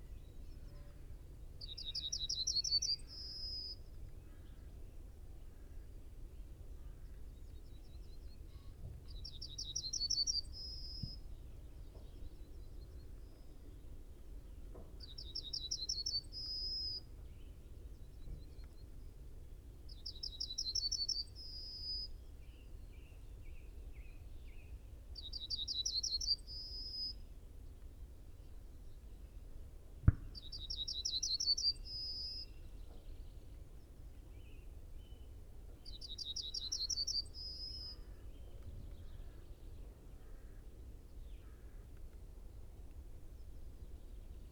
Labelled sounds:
Yellowhammer (Emberiza citrinella)